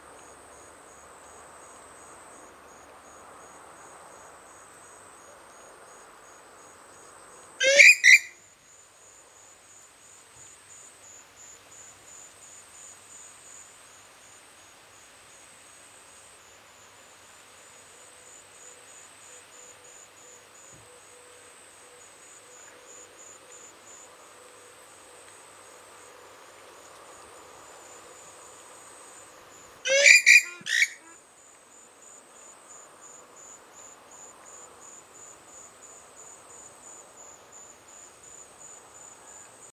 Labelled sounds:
Western Swamphen (Porphyrio porphyrio)
- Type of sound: call